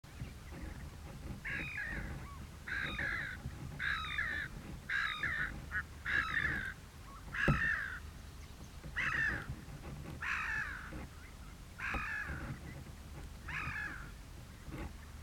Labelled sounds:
Black-headed Gull (Chroicocephalus ridibundus)
- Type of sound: call
- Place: Noglikskiy Rayon, Sakhalin Oblast, Russian Federation
- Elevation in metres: 10
- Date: 2018-07-19 06:00